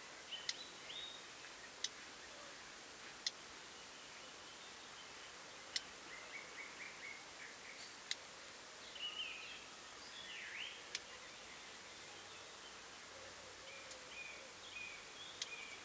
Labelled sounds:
Marsh Warbler (Acrocephalus palustris)